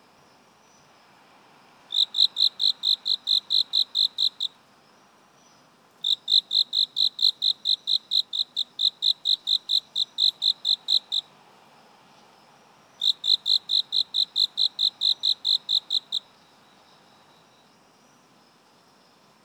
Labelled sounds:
Japanese burrowing cricket (Velarifictorus micado)
- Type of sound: calling song